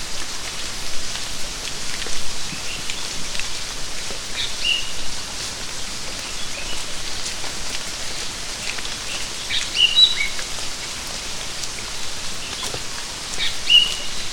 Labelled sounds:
Chestnut Bulbul (Hemixos castanonotus)
- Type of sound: call